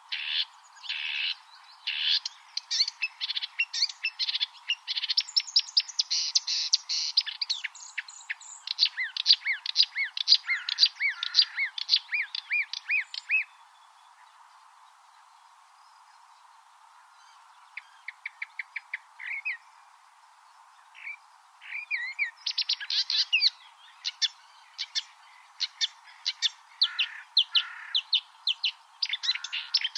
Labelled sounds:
Marsh Warbler (Acrocephalus palustris)
- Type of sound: song